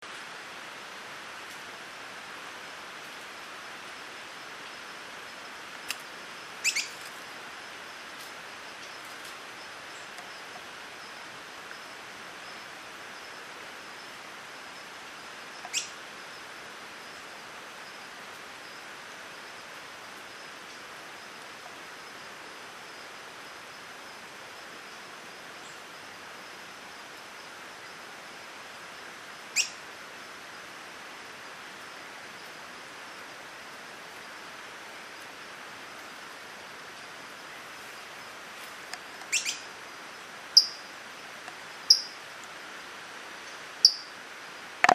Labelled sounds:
White-throated Spadebill (Platyrinchus mystaceus)
- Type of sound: call, song
- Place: Borebi, São Paulo, Brazil
- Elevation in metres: 700
- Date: 2013-05-07 11:00